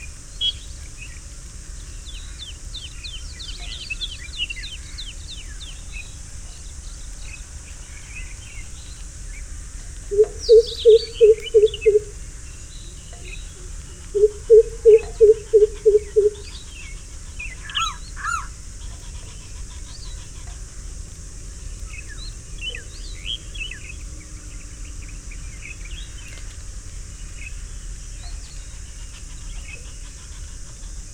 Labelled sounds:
Greater Coucal (Centropus sinensis)
- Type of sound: call